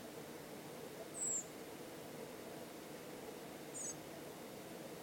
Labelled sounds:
Common Blackbird (Turdus merula)
- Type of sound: call, nocturnal flight call
- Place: Great Britain (near Meppershall), Central Bedfordshire, England, United Kingdom
- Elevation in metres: 70
- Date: 2019-10-23 02:51
- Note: Recorder runs all night. No modification to recording. Double call